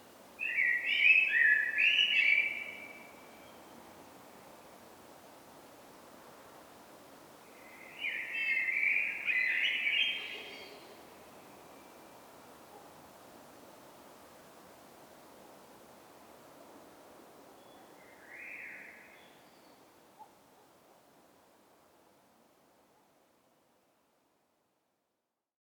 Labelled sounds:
Common Blackbird (Turdus merula)